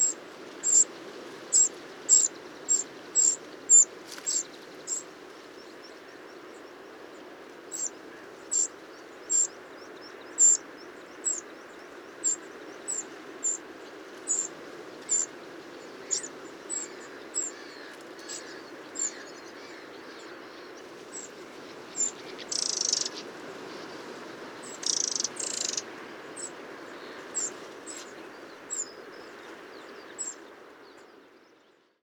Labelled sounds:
Eurasian Wren (Troglodytes troglodytes)
- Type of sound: begging call